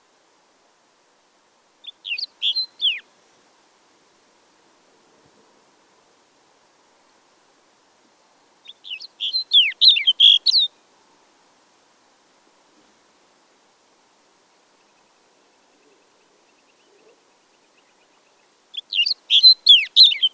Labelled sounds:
Snow Bunting (Plectrophenax nivalis)
- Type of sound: song